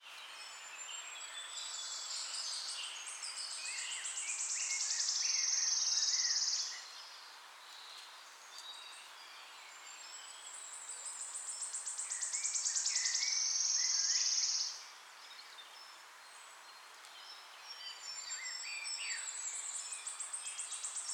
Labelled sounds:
Wood Warbler (Phylloscopus sibilatrix)
- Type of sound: song
- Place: Weinberge, Dossenheim, Heidelberg, Germany
- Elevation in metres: 130
- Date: 2023-05-20 9:44